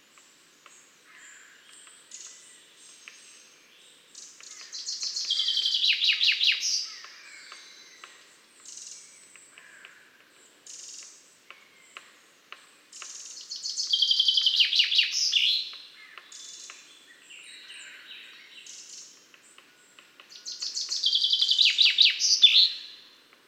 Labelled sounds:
Common Chaffinch (Fringilla coelebs)
- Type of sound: song